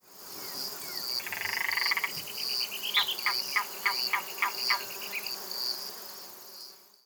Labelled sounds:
Dark-billed Cuckoo (Coccyzus melacoryphus)
- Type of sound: call
- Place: Parque Nacional de Ilha Grande, São Jorge do Patrocínio, Paraná., Brazil
- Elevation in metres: 380
- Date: 2021-11-01 07:00